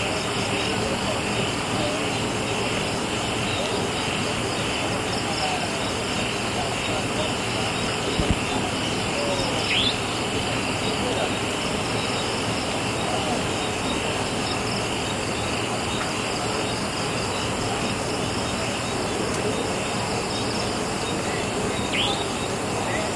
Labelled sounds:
Savanna Nightjar (Caprimulgus affinis)